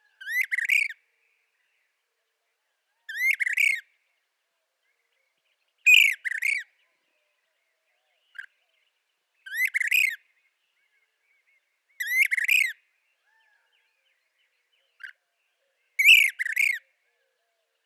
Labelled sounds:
Brown-crested Flycatcher (Myiarchus tyrannulus)
- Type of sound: dawn song